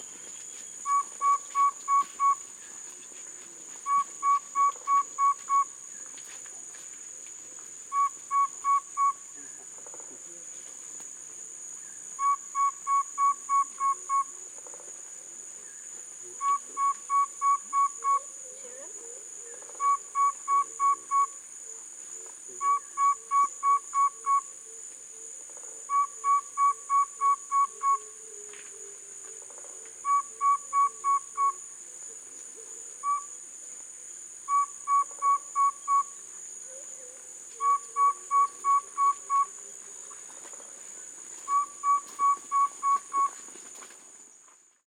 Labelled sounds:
White-spotted Flufftail (Sarothrura pulchra)
- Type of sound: song